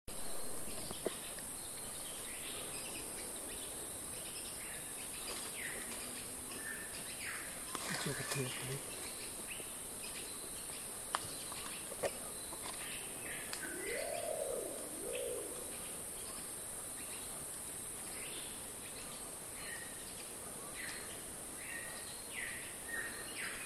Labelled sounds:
Grey-capped Cicadabird (Edolisoma remotum)
- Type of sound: call, song
- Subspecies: saturatius
- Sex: female, male
- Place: Isaisao Resort near Suavanao, Isabel Province, Solomon Islands
- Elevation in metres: 90
- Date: 2014-09-17 09:30
- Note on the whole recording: Two female birds were chasing and giving this quiet chattering call which is nothing like I have ever heard from Cicadabird sensu latu, then there is one song from a male which resembles that of Black-shouldered Cicadabird, and a quick chatter at the very end when I was talking